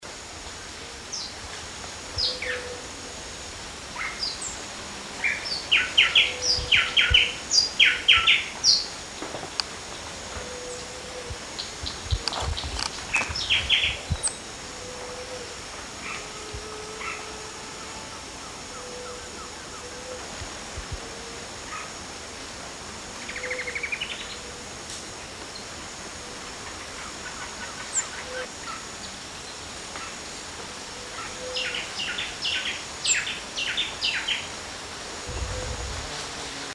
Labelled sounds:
Buff-breasted Wren (Cantorchilus leucotis)
- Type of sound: song
- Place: Finca La Pradera, Parroquia Remolinos, Municipio Puerto Lopez, Meta, Colombia
- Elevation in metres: 400
- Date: 2000-04-21